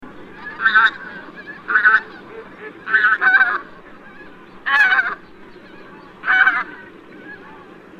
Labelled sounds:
Taiga Bean Goose (Anser fabalis)
- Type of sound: flight call
- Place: Noteć River Valley (near Nowy Dwór), Wielkopolskie Voivodeship, Poland
- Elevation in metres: 50
- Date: 2014-02-22 09:00